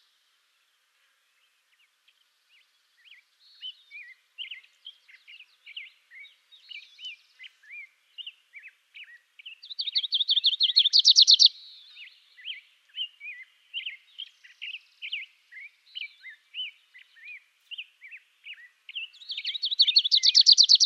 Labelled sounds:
Grace's Warbler (Setophaga graciae)
- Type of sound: song